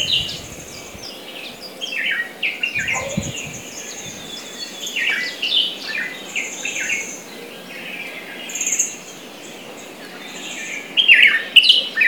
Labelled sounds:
Red-whiskered Bulbul (Pycnonotus jocosus)
- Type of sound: song